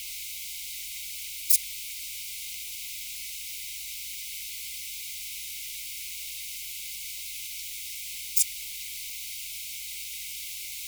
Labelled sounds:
Maquis Bush-cricket (Rhacocleis silvestrii)
- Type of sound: calling song